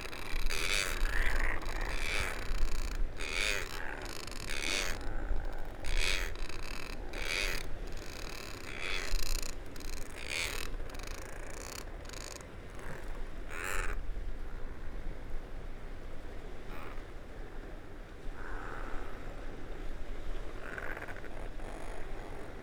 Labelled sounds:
Razorbill (Alca torda)
- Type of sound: call